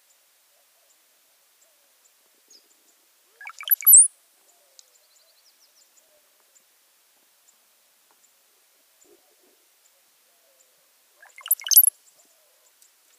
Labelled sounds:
Brown-headed Cowbird (Molothrus ater)
- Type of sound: song